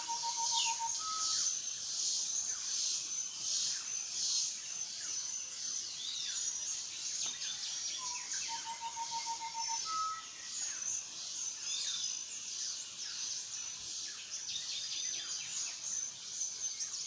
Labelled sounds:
Rufous-and-white Wren (Thryophilus rufalbus)
- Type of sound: song